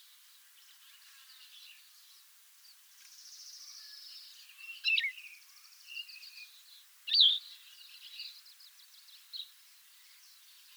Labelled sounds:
Plumbeous Vireo (Vireo plumbeus)